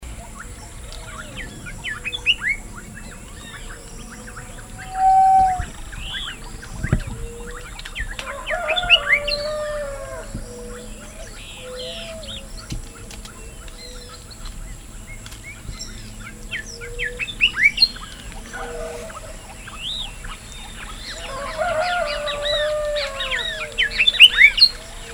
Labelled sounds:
Olivaceous Saltator (Saltator olivascens)
- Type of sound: song
- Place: Betulia, Santander Department, Colombia
- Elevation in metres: 190
- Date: 2014-02-12 14:30